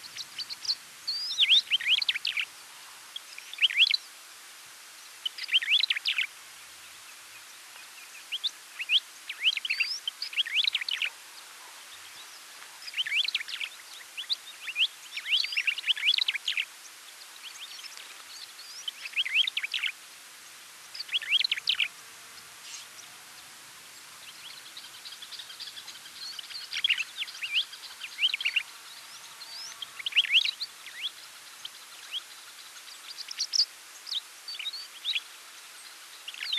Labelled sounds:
Tawny-headed Swallow (Alopochelidon fucata)